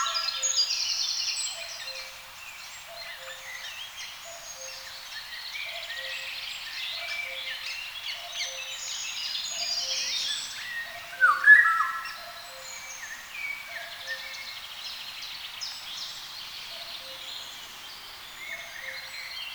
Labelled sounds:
Eurasian Golden Oriole (Oriolus oriolus)
- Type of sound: song